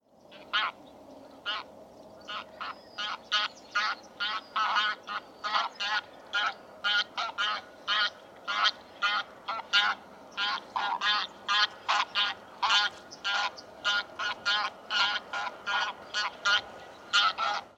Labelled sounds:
Taiga Bean Goose (Anser fabalis)
- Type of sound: flight call
- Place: Degernäs, Umeå, Västerbottens län, Sweden
- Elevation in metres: 10
- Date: 2020-04-14 17:00